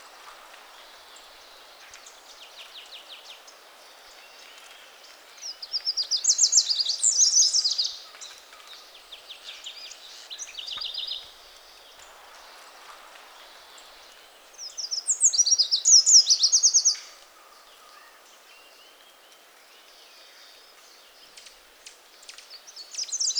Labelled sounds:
Red Warbler (Cardellina rubra)